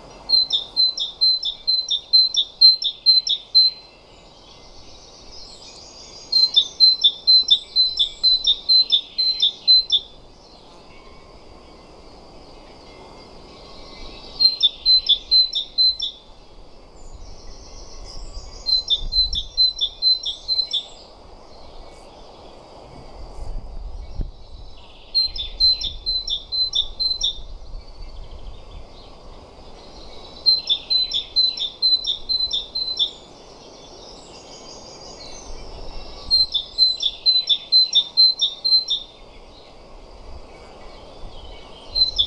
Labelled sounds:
Great Tit (Parus major)
- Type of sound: song